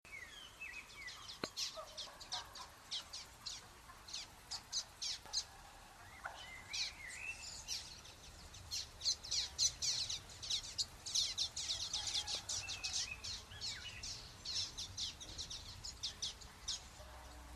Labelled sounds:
Common Waxbill (Estrilda astrild)
- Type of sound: call, call in flock of birds
- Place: Briteiros (Santo Estêvão), Guimarães, Braga, Portugal
- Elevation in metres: 130
- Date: 2017-07-16 11:14